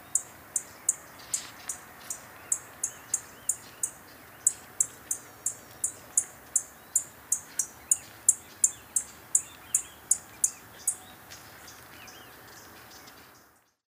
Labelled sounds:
Olive Sparrow (Arremonops rufivirgatus)
- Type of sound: call